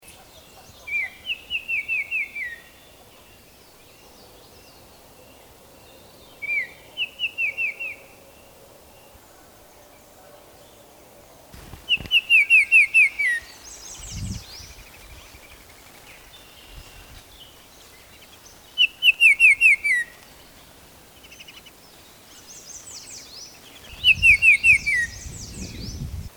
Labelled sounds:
Baltimore Oriole (Icterus galbula)
- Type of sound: song
- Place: Watts Flats WMA, New York (near Ashville), Chautauqua County, New York, United States
- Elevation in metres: 440
- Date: 2015-05-10 07:00